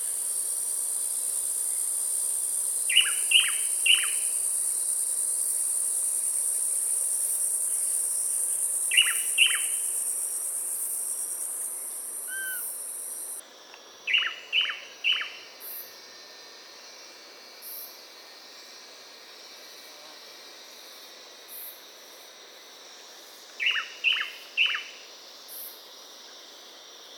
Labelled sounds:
Blue Manakin (Chiroxiphia caudata)
- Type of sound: song